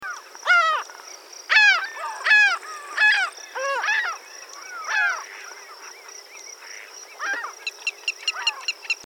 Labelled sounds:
Ring-billed Gull (Larus delawarensis)
- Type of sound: call
- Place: Kidder County, North Dakota, United States
- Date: 2007-06-14 05:00